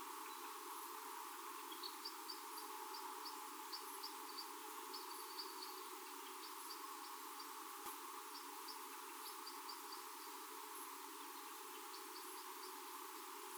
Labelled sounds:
Common Blackbird (Turdus merula)